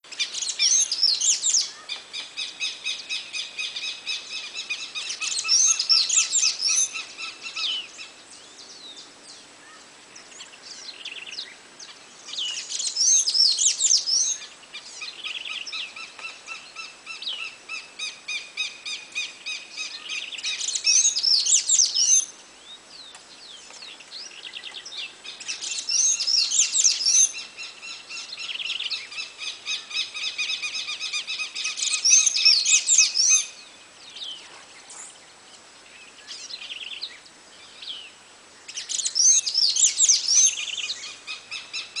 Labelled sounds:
Golden-chevroned Tanager (Thraupis ornata)
- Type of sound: song
- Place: Vidal Ramos, Santa Catarina, Brazil
- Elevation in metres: 400
- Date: 2011-11-02 08:15